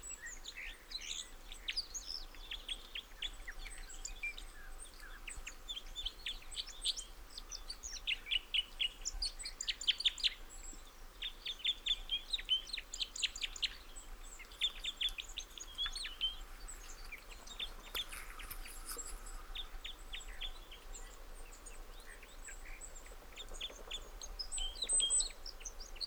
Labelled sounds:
Red Crossbill (Loxia curvirostra)